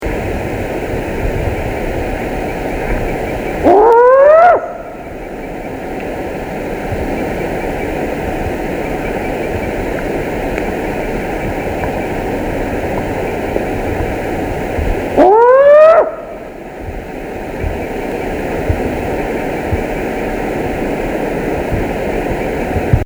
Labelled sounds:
Black-banded Owl (Strix huhula)
- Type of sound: call
- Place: Parque Provincial Cruce Caballero, Argentina
- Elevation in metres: 650
- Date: 2010-11-09 21:00